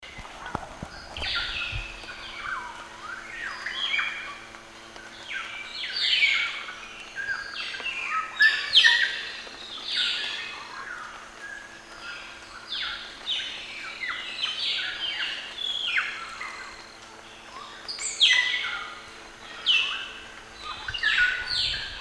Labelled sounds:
Long-tailed Myna (Mino kreffti)
- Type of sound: song
- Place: Pokili Reserve, New Britain, Bismarck Archipelago, Papua New Guinea
- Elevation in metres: 20
- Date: 2009-07-20 16:30